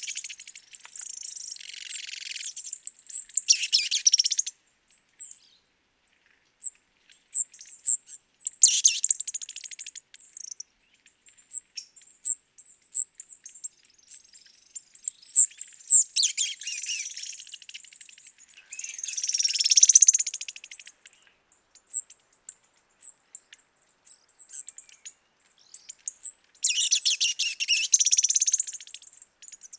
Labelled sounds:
Orange-browed Hemispingus (Kleinothraupis calophrys)
- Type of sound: call